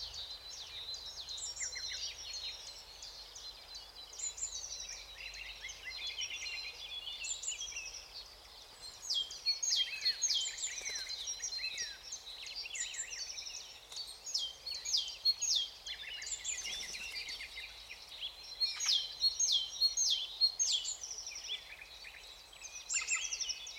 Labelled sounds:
Common Chiffchaff (Phylloscopus collybita)
- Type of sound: dawn song